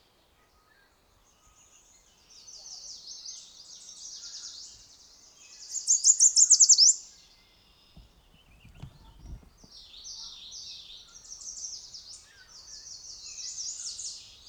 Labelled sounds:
American Yellow Warbler (Setophaga aestiva)